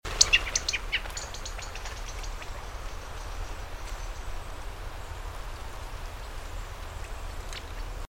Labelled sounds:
California Quail (Callipepla californica)
- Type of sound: call
- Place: Rocky Point Bird Observatory, Metchosin, Vancouver Island, BC, Canada
- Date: 2012-08-06 12:46